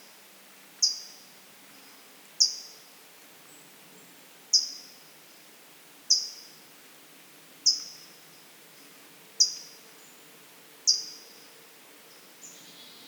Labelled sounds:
Hooded Warbler (Setophaga citrina)
- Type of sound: call